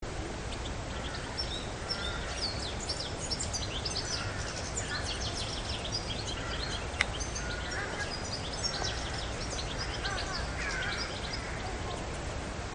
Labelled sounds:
European Goldfinch (Carduelis carduelis)
- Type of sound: song
- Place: Cherepovets, gorod Cherepovets, Vologodskaya oblast', Russian Federation
- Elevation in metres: 120
- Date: 2007-03-29 12:00